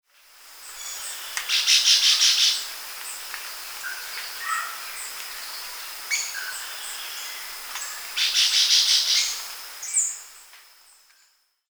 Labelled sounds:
Chestnut-bellied Euphonia (Euphonia pectoralis)
- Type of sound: canto
- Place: Fazenda Folha Seca - Jonas, Brazil
- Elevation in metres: 10
- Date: 2018-05-16 08:10